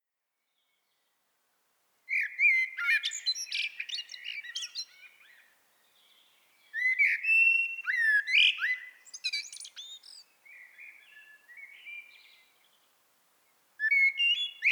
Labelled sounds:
Common Blackbird (Turdus merula)
- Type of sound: song
- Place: Essen-Werden, Ruhrgebiet, Nordrhein-Westfalen, Germany
- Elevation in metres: 110
- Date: 2018-03-24 04:11